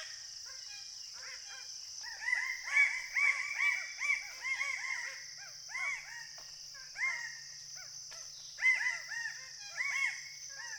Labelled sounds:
Red Bird-of-paradise (Paradisaea rubra)
- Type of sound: song